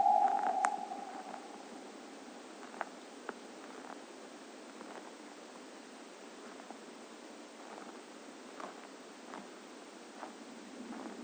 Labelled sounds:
Tawny Owl (Strix aluco)
- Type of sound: call